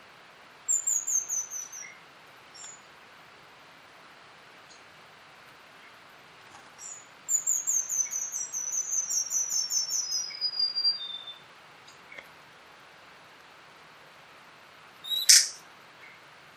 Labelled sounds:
Pin-tailed Manakin (Ilicura militaris)
- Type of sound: song
- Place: Sede Ornithos, Morretes, Paraná, Brazil
- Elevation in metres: 20
- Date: 2019-04-17 9:05